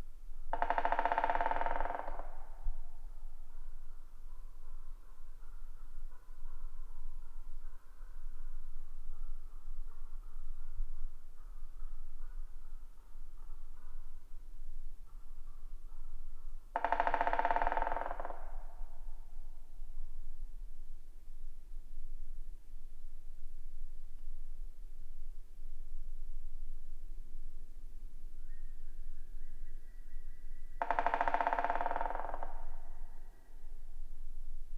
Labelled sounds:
White-backed Woodpecker (Dendrocopos leucotos)
- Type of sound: drumming